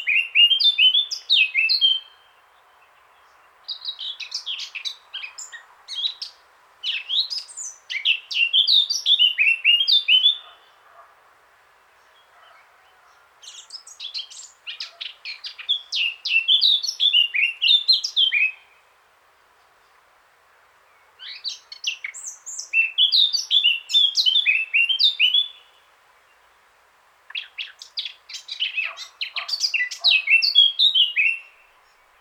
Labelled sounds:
Eurasian Blackcap (Sylvia atricapilla)